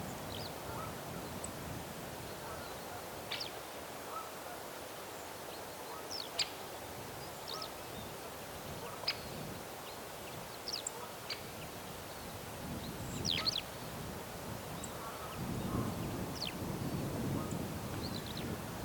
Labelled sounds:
Eurasian Skylark (Alauda arvensis)
- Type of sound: flight call
- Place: Essen, Antwerpen, Vlaanderen, Belgium
- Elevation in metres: 30
- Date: 2018-10-14 00:00